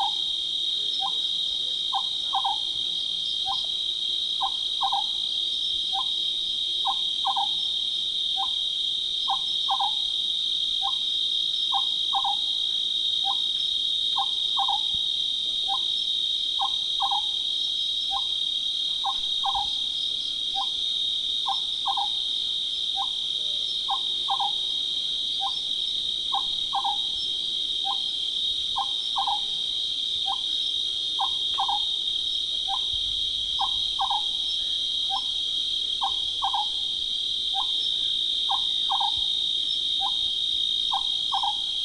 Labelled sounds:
Oriental Scops Owl (Otus sunia)
- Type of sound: song